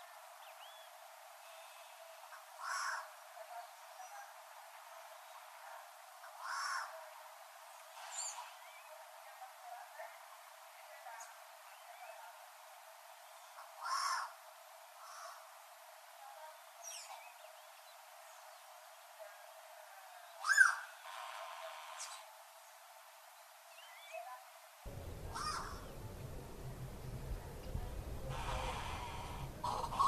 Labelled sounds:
Greater Ani (Crotophaga major)
- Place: Montravel - Rémire-Montjoly, French Guiana
- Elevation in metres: 0
- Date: 2009-02-08 17:00